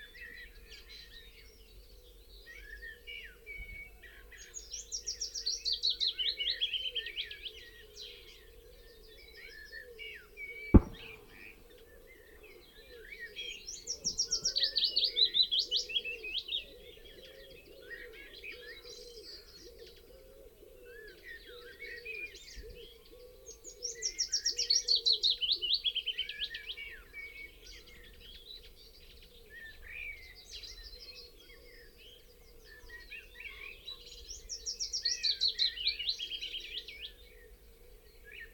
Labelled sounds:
Willow Warbler (Phylloscopus trochilus)
- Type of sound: song